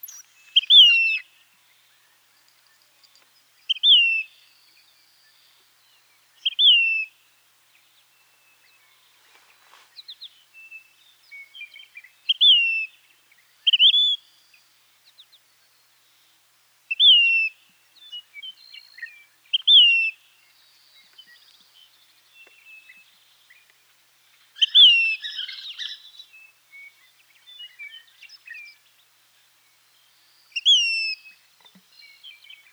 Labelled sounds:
Say's Phoebe (Sayornis saya)
- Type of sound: song